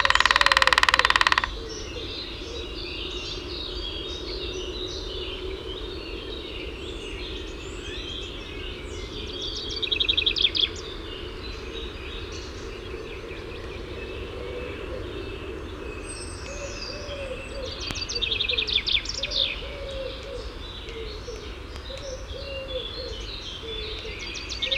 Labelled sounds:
Lesser Spotted Woodpecker (Dryobates minor)
- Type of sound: drumming